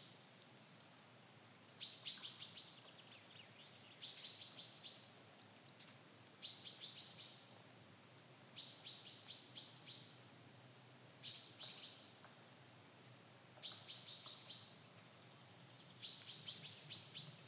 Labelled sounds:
Common Chaffinch (Fringilla coelebs)
- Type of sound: call